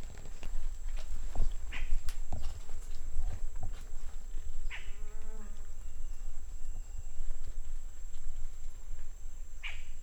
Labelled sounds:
Black-tipped Cotinga (Carpodectes hopkei)
- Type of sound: call